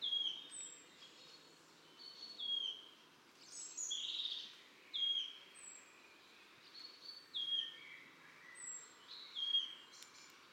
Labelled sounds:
Wood Warbler (Phylloscopus sibilatrix)
- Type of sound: call
- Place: Arrondissement de Cherbourg (near Saussemesnil), Manche, Normandy, France
- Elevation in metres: 130
- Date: 2022-05-17 20:00